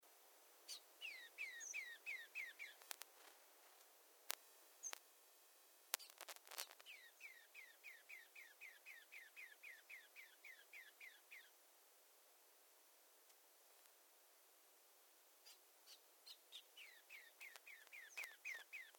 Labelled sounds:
Striated Babbler (Argya earlei)
- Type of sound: call
- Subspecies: earlei
- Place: Myanmar near Bagan on Irrawaddy River floodplain, Myanmar
- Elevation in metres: 60
- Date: 2014-12-02 07:15